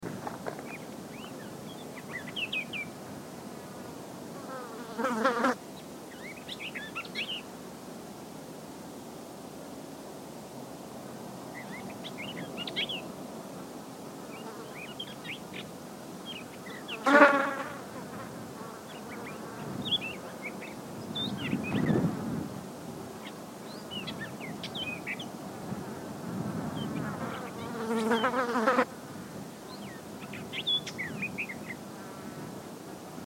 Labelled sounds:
Arabian Warbler (Curruca leucomelaena)
- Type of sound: song
- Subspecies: negevensis
- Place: HaArava HaTichona (near Hatzeva), Southern District, Israel
- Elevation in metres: -150
- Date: 2013-11-18 12:00